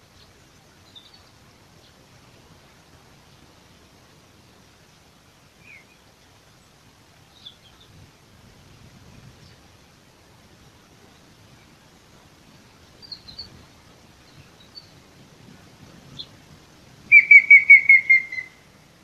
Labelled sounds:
Grey-headed Woodpecker (Picus canus)
- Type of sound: song